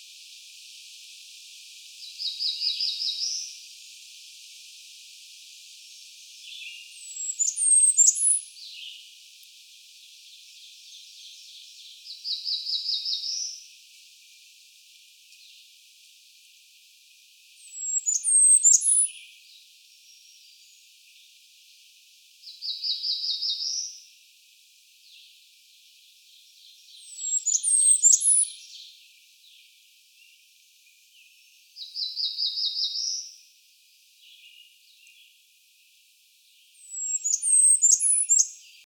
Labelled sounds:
Blackburnian Warbler (Setophaga fusca)
- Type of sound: song